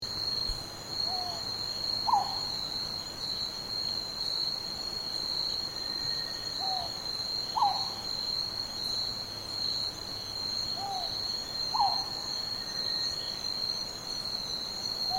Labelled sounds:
Luzon Hawk-Owl (Ninox philippensis)
- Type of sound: song
- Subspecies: centralis
- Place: Negros; Mt. Canlaon, Philippines
- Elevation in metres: 800
- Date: 2010-05-04
- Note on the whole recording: Previously published on AVoCet as AV10800. Certainty: 100%. ID determined by: not specifically indicated; recordist normally sees birds recorded and indicates if any question. GPS: recordist's estimate